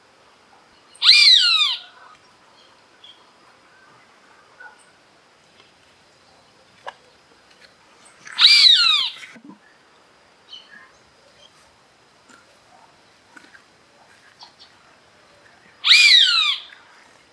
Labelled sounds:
Roadside Hawk (Rupornis magnirostris)
- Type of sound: song
- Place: Reserva do Setor Sítio de Recreio Caraíbas-Goiânia, Goiás, Brazil
- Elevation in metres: 750
- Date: 2019-06-22 8:58